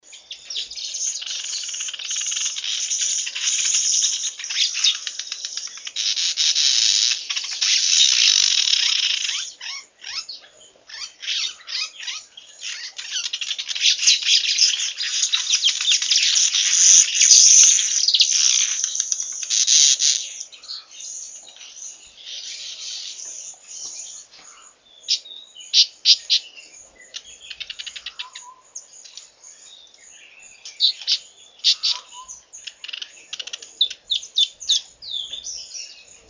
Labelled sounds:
Southern Brown-throated Weaver (Ploceus xanthopterus)
- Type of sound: call
- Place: South Luangwa National Park Home, Zambia
- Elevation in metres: 510
- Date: 2004-01-03 08:00
- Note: Boubou giving hoopoe-like call